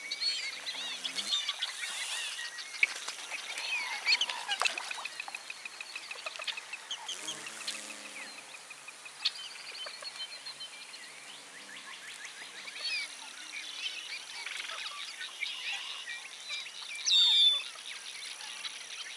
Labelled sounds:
Fulvous Whistling Duck (Dendrocygna bicolor)